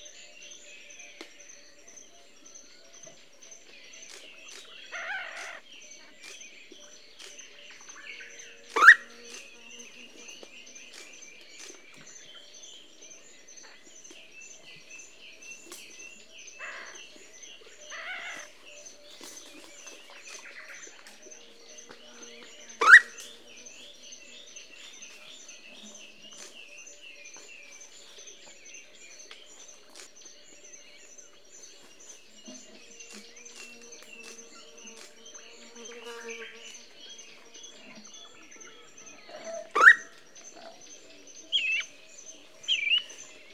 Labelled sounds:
African Pitta (Pitta angolensis)